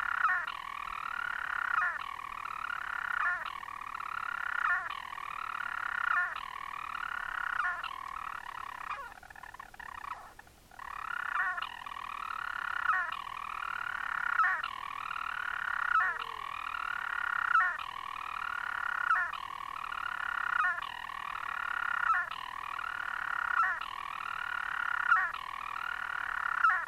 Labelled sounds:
European Storm Petrel (Hydrobates pelagicus)
- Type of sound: song